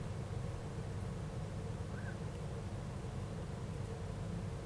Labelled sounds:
Black-crowned Night Heron (Nycticorax nycticorax)
- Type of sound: flight call, nocturnal flight call
- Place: Montpellier, Hérault, Occitanie, France
- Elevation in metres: 40
- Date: 2020-04-13 01:13
- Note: Night heron ?